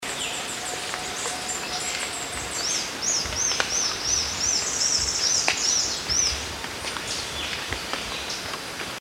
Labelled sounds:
White-fronted Tyrannulet (Phyllomyias zeledoni)
- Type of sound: call
- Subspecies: leucogonys
- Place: Napo: Napo Galeras, Ecuador
- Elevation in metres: 1175
- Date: 2005-04-04 08:14